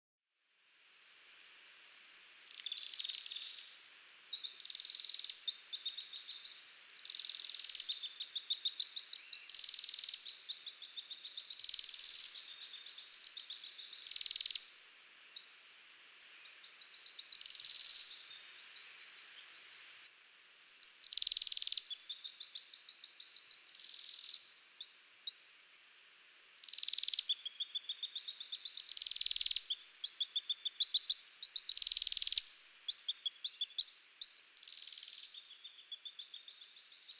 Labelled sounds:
Thorn-tailed Rayadito (Aphrastura spinicauda)
- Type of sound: call, song
- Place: Reserva Nacional Altos de Lircay, VII Región, Chile
- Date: 2018-11-30 19:00